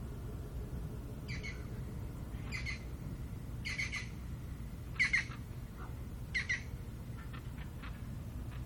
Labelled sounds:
European Green Woodpecker (Picus viridis)
- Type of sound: call, song
- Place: Region Hannover (near Uetze), Niedersachsen, Germany
- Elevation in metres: 50
- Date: 2021-08-24 06:31
- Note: Tascam DR-05X – Unattended NocMiG recording - not modified